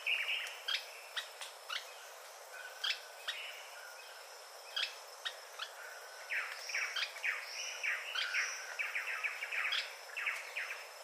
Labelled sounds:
Ochre-bellied Flycatcher (Mionectes oleagineus)
- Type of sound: call